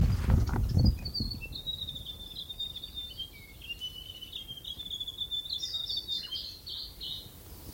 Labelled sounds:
Grey Gerygone (Gerygone igata)
- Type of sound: song
- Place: Mangakino, Otorohanga District, Waikato, New Zealand
- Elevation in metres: 550
- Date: 2020-01-21 07:00